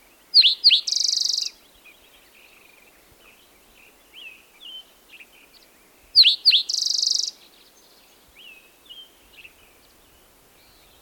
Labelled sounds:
Spotted Towhee (Pipilo maculatus)
- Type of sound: song